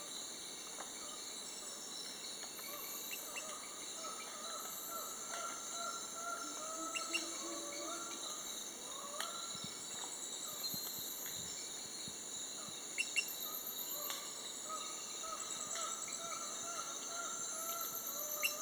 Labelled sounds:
Slaty-backed Forest Falcon (Micrastur mirandollei)
- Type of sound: call